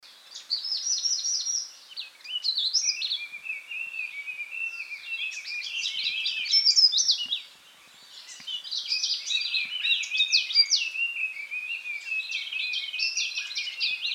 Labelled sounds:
Lompobattang Leaf Warbler (Phylloscopus sarasinorum)
- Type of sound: Cyornis hoevelli, song
- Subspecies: nesophilus
- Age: adult
- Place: Wolo, Kolaka Regency, South East Sulawesi, Indonesia
- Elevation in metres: 1890
- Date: 2018-09-20 08:45